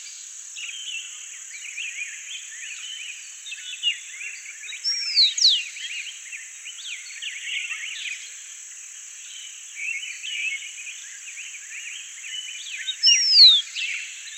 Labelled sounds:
Rufous-collared Sparrow (Zonotrichia capensis)
- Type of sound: song